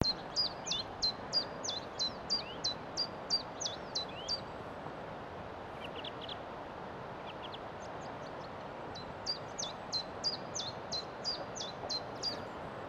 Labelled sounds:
Common Chiffchaff (Phylloscopus collybita)
- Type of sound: song
- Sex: male
- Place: Myslivka, Dolyns'kyi district, Ivano-Frankivsk Oblast, Ukraine
- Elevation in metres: 750
- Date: 2023-04-29 10:00